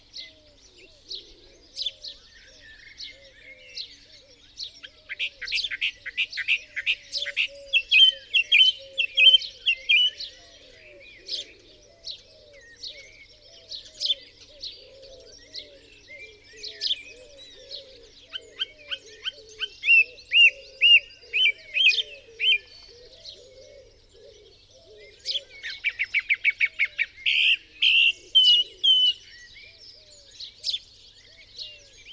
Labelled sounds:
Song Thrush (Turdus philomelos)
- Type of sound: song